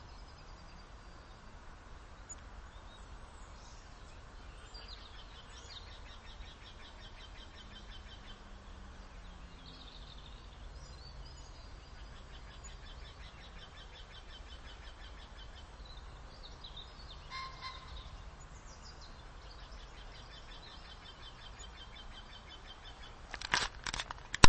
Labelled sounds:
Eurasian Wryneck (Jynx torquilla)
- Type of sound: song
- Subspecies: torquilla
- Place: Gmina Kęty (near Kęty), Powiat oświęcimski, Małopolskie, Poland
- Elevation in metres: 280
- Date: 2019-04-25 19:00
- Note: singing at the edge of the forest, near the meadow. Bird started singing after stimulation